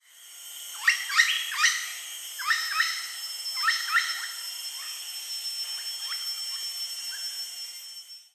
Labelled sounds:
Great Slaty Woodpecker (Mulleripicus pulverulentus)
- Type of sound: flight call
- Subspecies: pulverulentus
- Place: Lenggor Forest Reserve, Johor, Malaysia
- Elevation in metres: 60
- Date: 2017-08-18 09:00